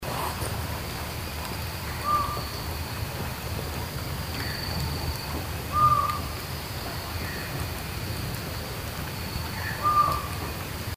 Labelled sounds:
Collared Forest Falcon (Micrastur semitorquatus)
- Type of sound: call
- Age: adult
- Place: Península de Andresito, departamento General Manuel Belgrano, Misiones, Argentina
- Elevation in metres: 240
- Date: 2022-09-05 19:30